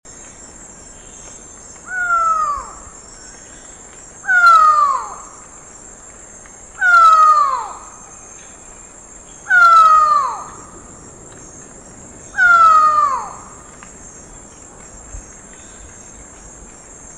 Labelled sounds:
Collared Forest Falcon (Micrastur semitorquatus)
- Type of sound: call
- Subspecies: naso
- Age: juvenile
- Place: Corcovado National Park, Puntarenas, Costa Rica
- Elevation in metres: 180
- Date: 2010-08-30 16:30